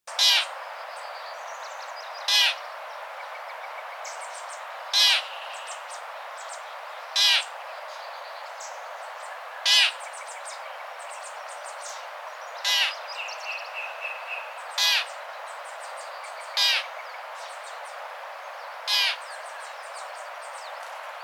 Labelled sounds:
Yellow-breasted Chat (Icteria virens)
- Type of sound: call
- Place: Waterton Canyon, Jefferson Co., Colorado, United States
- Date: 2007-07-11 07:00